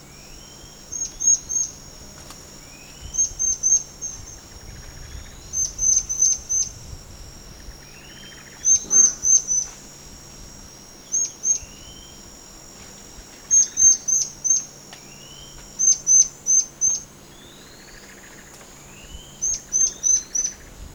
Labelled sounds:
Long-tailed Sibia (Heterophasia picaoides)